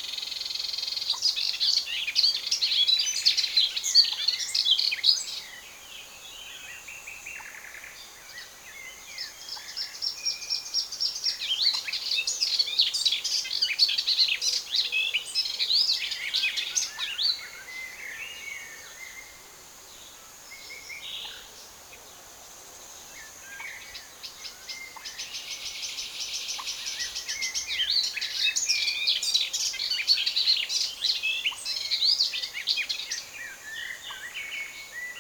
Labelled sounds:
Melodious Warbler (Hippolais polyglotta)
- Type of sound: song